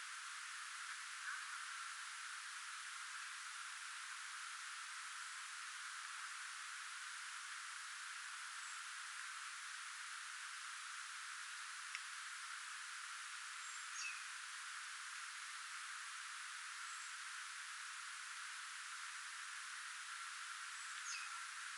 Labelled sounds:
Great Tit (Parus major)
- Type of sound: call